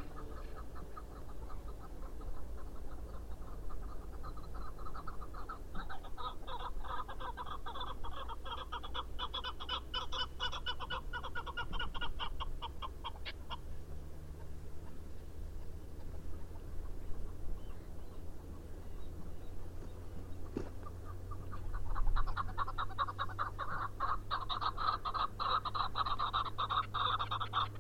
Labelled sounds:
Chukar Partridge (Alectoris chukar)